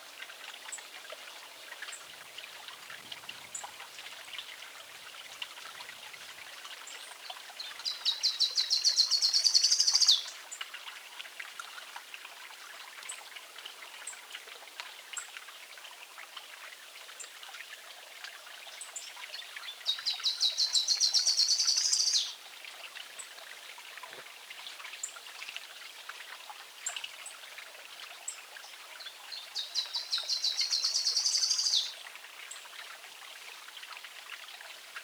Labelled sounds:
Black-crested Warbler (Myiothlypis nigrocristata)